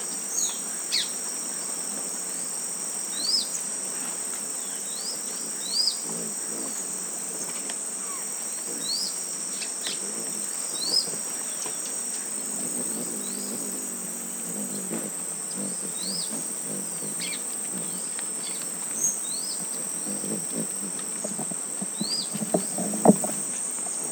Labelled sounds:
Crimson-collared Tanager (Ramphocelus sanguinolentus)
- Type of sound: call